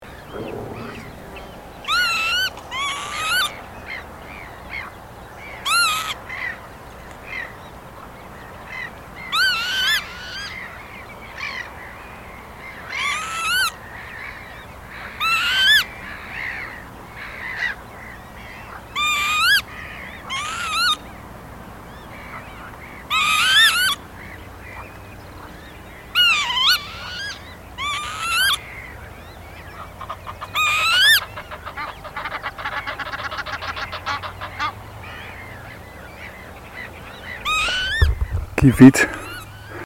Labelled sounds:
Northern Lapwing (Vanellus vanellus)
- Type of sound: song
- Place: Groene Jonker, Zevenhoven, Zuid-Holland, Netherlands
- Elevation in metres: 0
- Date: 2009-06-13 20:00